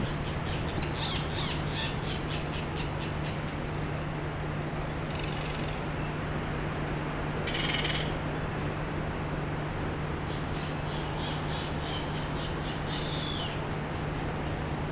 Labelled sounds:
White Tern (Gygis alba)
- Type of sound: call
- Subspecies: candida
- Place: Meneng District, Nauru
- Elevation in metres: 10
- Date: 2017-02-24 08:30